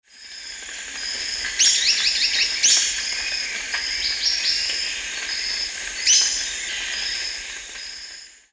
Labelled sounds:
Scaly-throated Leaftosser (Sclerurus guatemalensis)
- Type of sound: call, agitated calls
- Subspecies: salvini
- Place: Esmeraldas: Chispero, Río Cayapas, Ecuador
- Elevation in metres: 50